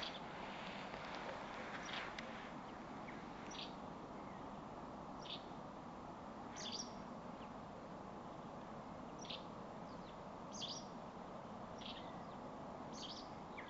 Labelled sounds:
White Wagtail (Motacilla alba)
- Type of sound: call